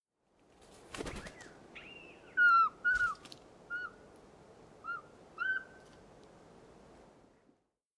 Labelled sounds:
Siberian Jay (Perisoreus infaustus)
- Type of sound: call
- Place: Stor-Bränntjärnmyran, Vindeln Municipality, Västerbottens län, Sweden
- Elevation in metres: 220
- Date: 2020-11-12 09:00
- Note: Whistling call type. Excerpt from unattended three day recording session at a feeding site in old-growth coniferous forest